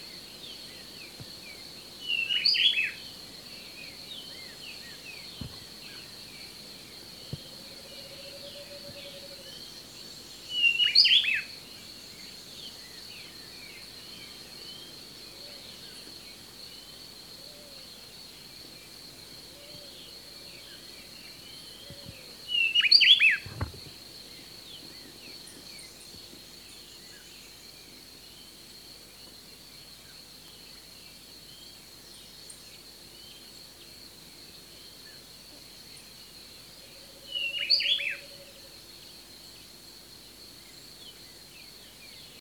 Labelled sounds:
Speckle-breasted Wren (Pheugopedius sclateri)
- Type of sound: song